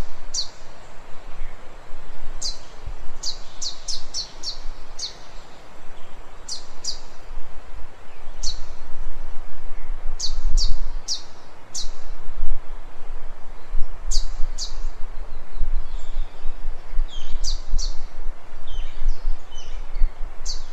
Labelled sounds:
Chestnut-capped Warbler (Basileuterus delattrii)
- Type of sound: call